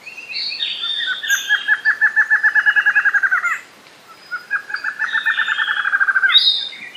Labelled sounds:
Chestnut-backed Antshrike (Thamnophilus palliatus)
- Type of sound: song
- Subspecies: palliatus
- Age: adult
- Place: ESEC de Murici, Murici-AL, Alagoas, Brazil
- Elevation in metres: 600
- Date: 2022-01-12 6:02